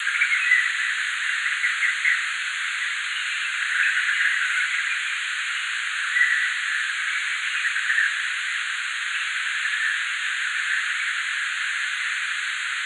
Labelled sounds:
Green-headed Oriole (Oriolus chlorocephalus)
- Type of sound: call
- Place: Mafuta_camp_site_forest_edge_near_Mafuta_village_South_Ukingu_(aka_Nguru)_Tanzania, Tanzania
- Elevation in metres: 603
- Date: 2021-08-12 6:58